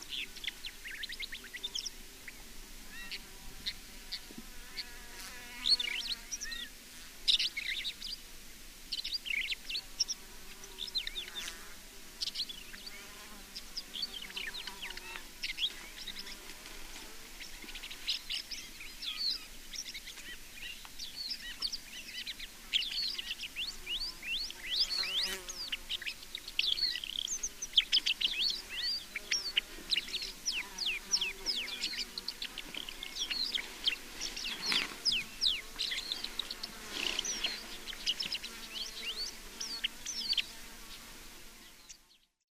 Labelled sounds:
Red-tailed Shrike (Lanius phoenicuroides)
- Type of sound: song